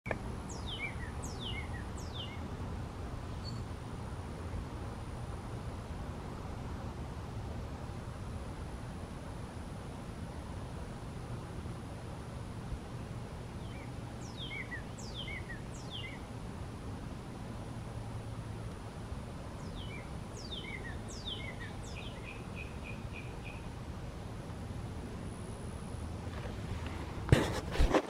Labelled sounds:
Northern Cardinal (Cardinalis cardinalis)
- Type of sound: song
- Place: Fort Pierce, St. Lucie County, Florida, United States
- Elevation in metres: 10
- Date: 2023-04-16 11:00
- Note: Savannah scrub, mixed pine, Lake nearby